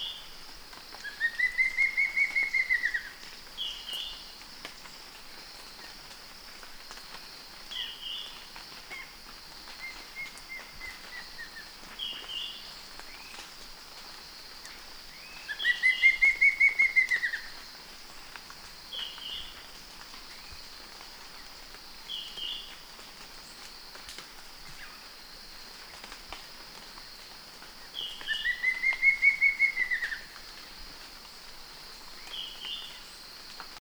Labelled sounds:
Spot-breasted Antvireo (Dysithamnus stictothorax)
- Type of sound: song